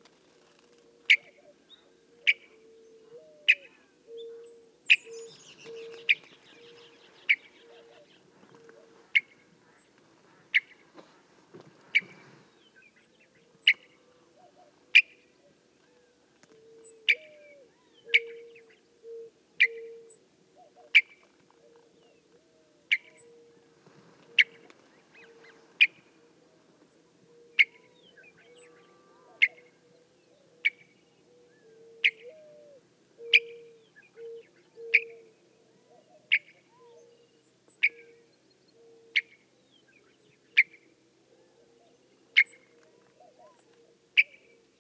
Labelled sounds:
Western Meadowlark (Sturnella neglecta)